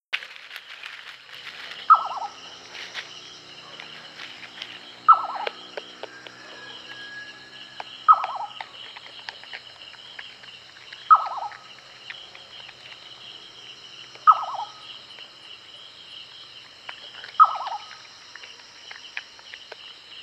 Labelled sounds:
Jerdon's Nightjar (Caprimulgus atripennis)
- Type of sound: song
- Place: Hammaliya Estate (near Bandarakoswatta & Wariyapola), Kurunegala, North Western Province, Sri Lanka
- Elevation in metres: 80
- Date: 2024-04-10 03:08